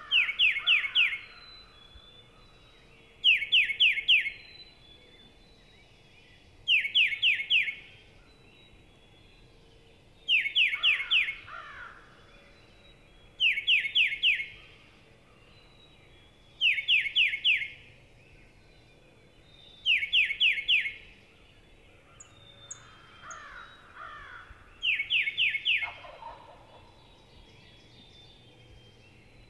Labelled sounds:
Tufted Titmouse (Baeolophus bicolor)